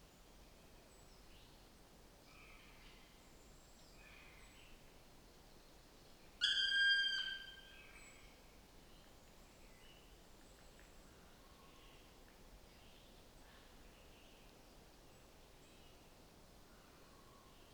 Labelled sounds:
Black Woodpecker (Dryocopus martius)